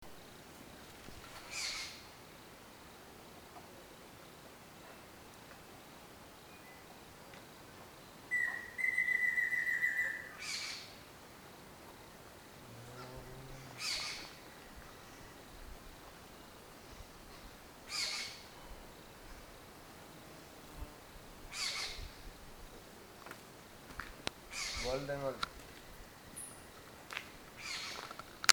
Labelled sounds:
Mayan Antthrush (Formicarius moniliger)
- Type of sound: song
- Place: PN. La Muralla, Olancho, Honduras
- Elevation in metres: 1300
- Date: 2017-08-18 08:30